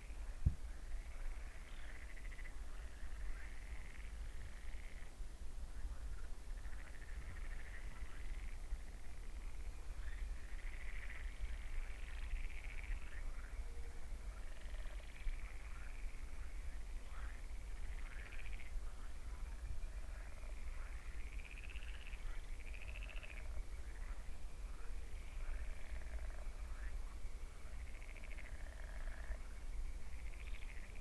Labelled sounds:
Baillon's Crake (Zapornia pusilla)